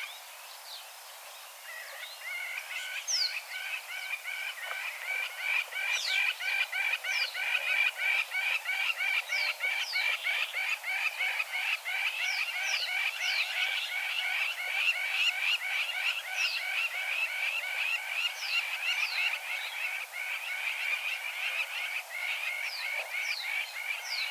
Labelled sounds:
Crowned Lapwing (Vanellus coronatus)
- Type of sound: call